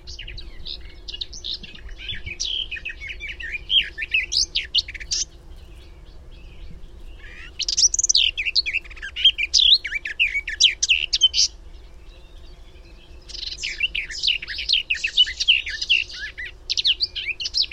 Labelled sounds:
Garden Warbler (Sylvia borin)